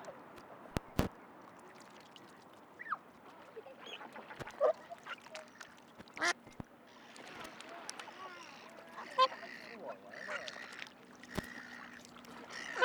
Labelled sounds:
Whooper Swan (Cygnus cygnus)
- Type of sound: call